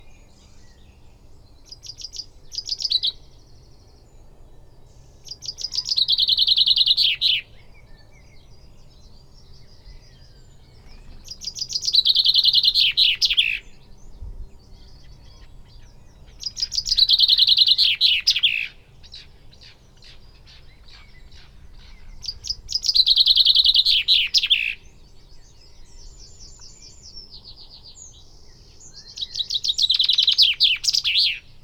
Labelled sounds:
Common Chaffinch (Fringilla coelebs)
- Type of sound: song
- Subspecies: coelebs
- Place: Ryedale District (near East Lutton), North Yorkshire, England, United Kingdom
- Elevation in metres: 80
- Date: 2019-04-17 06:15
- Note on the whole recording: Chaffinch song ... not filtered ... SASS ... background noise ... taken from extended recording